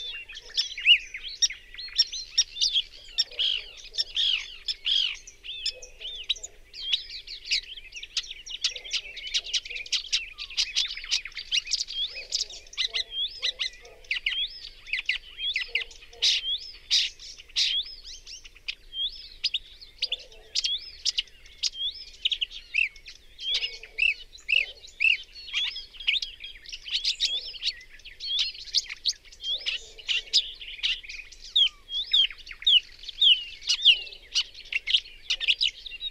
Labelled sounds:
Marsh Warbler (Acrocephalus palustris)
- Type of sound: song